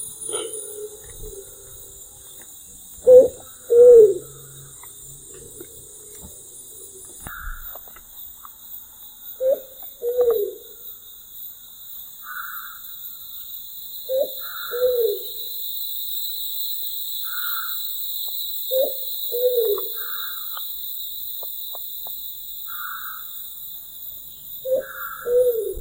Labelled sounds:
Bornean Ground Cuckoo (Carpococcyx radiceus)